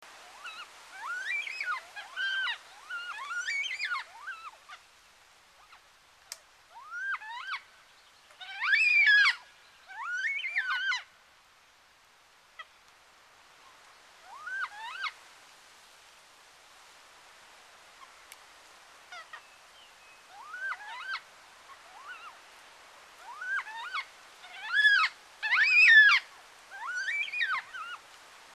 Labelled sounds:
Carnaby's Black Cockatoo (Zanda latirostris)
- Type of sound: Call
- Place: Stirling Range NP, WA, Australia
- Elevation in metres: 230
- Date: 2009-10-23